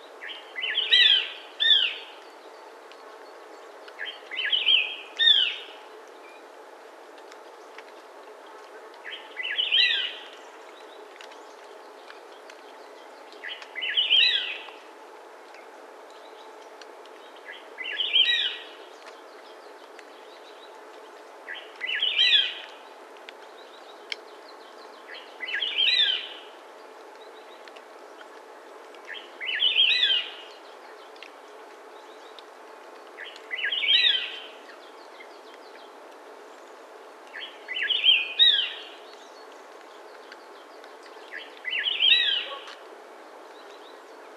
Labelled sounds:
Variegated Laughingthrush (Trochalopteron variegatum)
- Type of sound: song